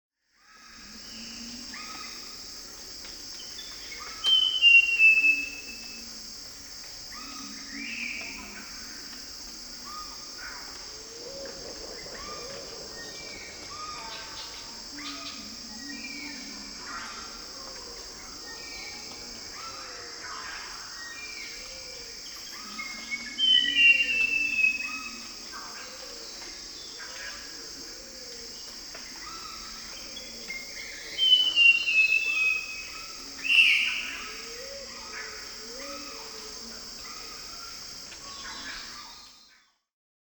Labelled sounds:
Northern Fantail (Rhipidura rufiventris)
- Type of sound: song
- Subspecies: gularis
- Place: near Malagufuk, Klasow Valley, Sorong, Papua Barat, Indonesia
- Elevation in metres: 100
- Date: 2019-08-19 15:30